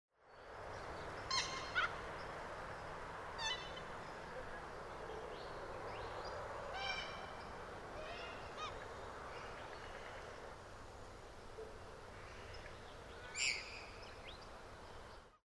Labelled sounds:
Dusky Moorhen (Gallinula tenebrosa)
- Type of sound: call
- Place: Bells Swamp, Victoria, Australia
- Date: 2023-10-14 12:00